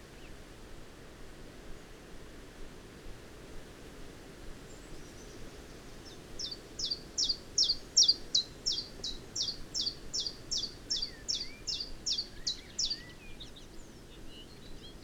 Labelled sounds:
Common Chiffchaff (Phylloscopus collybita)
- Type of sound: song